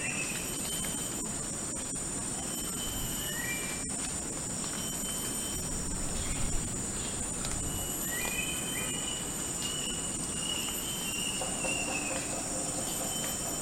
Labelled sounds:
Changeable Hawk-Eagle (Nisaetus cirrhatus)
- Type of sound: call